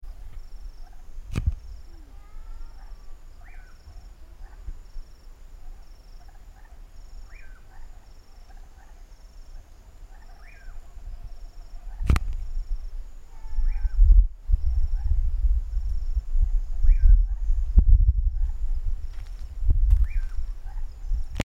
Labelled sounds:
Pauraque (Nyctidromus albicollis)
- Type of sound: call
- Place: Iporá, State of Goiás, Brazil
- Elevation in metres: 600
- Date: 2015-09-19 19:13
- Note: In the edge of riparian forest, in the company of my children